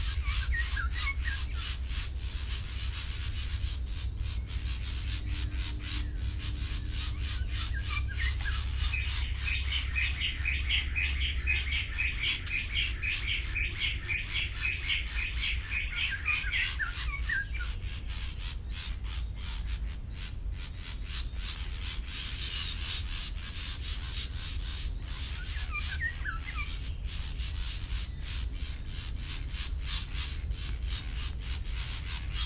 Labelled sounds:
Red-throated Ant Tanager (Habia fuscicauda)